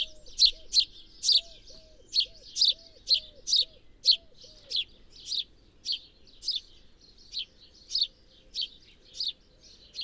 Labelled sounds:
House Sparrow (Passer domesticus)
- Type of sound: song
- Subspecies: domesticus
- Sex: male
- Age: adult
- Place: Ryedale District (near Helperthorpe), North Yorkshire, England, United Kingdom
- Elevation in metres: 80
- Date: 2020-05-23 06:01
- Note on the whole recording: House sparrow call ... dpa 4060 in parabolic to MIxPre3 ... not edited ... background noise